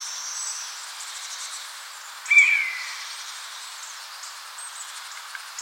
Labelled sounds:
Eurasian Jay (Garrulus glandarius)
- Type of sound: call
- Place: Hesse (near Bad Vilbel), Darmstadt, Hessen, Germany
- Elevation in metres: 150
- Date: 2017-02-19 12:00
- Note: Ich saw the bird there but not actually at making the sound, high pass filter, Bussardruf